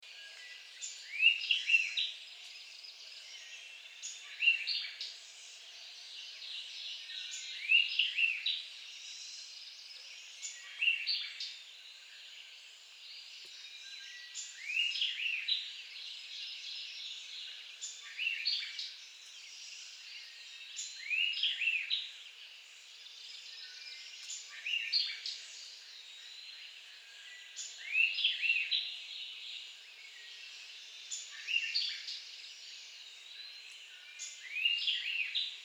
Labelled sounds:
White-eyed Vireo (Vireo griseus)
- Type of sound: dawn song
- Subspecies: griseus
- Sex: male
- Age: adult
- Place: McCormack Lake, Mark Twain NF, MO, United States
- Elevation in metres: 180
- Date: 2023-05-23 05:30
- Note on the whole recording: 8-12 m up, not seen, clearly not in the understory; song at dawn; better after 2:29; best after 5:07